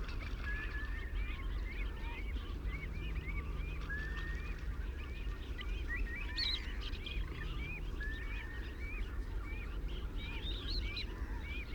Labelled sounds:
Black-headed Gull (Chroicocephalus ridibundus)
- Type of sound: call